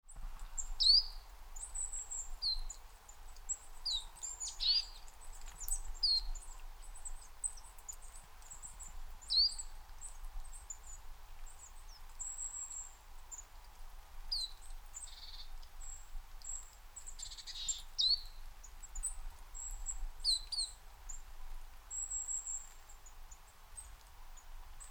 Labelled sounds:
Coal Tit (Periparus ater)
- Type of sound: call
- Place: Gmina Lipowiec Kościelny, mławski, mazowieckie, Poland
- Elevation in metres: 170
- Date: 2017-01-15 12:30
- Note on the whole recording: Feeding bird. Habitat: larch woods